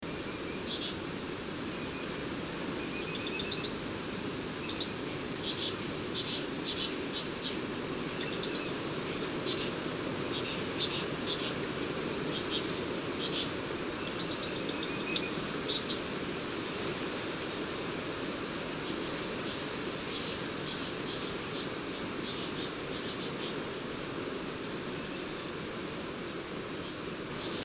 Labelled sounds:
Mountain Fulvetta (Alcippe peracensis)
- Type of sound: call
- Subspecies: annamensis
- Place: Kon Chiêng, Ia Pa, Gia Lai, Vietnam
- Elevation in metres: 380
- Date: 2017-02-06 09:52